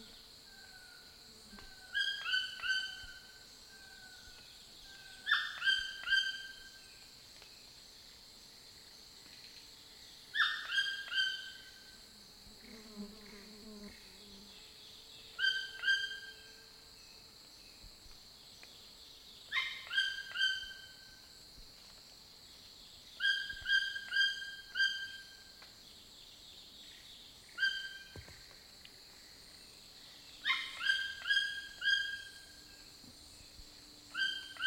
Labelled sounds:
White-throated Toucan (Ramphastos tucanus)